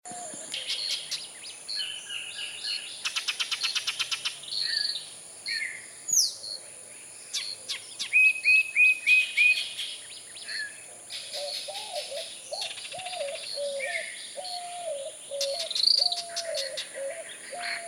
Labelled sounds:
Yellow-breasted Chat (Icteria virens)
- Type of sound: song
- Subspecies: auricollis
- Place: Puente El Gavilan, near Ures, Sonora, Mexico
- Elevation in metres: 300
- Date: 2006-07-13 07:15
- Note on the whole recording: sound like wingclaps during a flight song after 0:53, but I did not annotate it at the time??